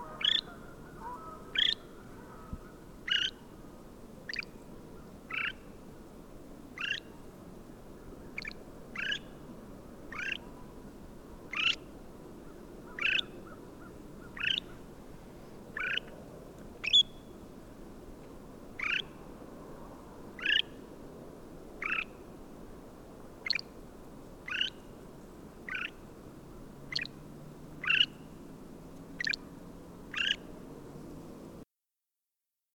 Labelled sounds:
Northern Shrike (Lanius borealis)
- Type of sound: song